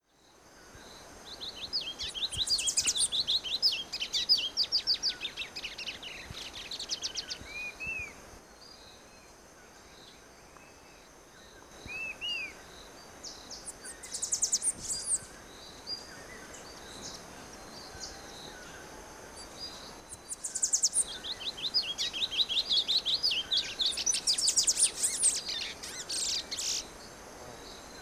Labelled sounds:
Variable Seedeater (Sporophila corvina)
- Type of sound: song
- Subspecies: hoffmanni
- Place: Esquipulas, Quepos. Puntarenas, Costa Rica
- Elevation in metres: 260
- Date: 2019-07-04 15:30